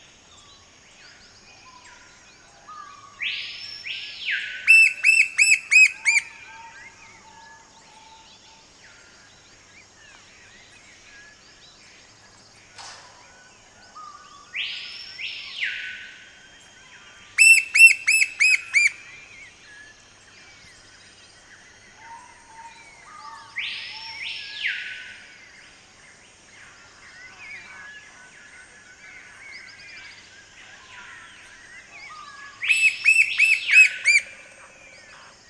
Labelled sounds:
Cream-colored Woodpecker (Celeus flavus)
- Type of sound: call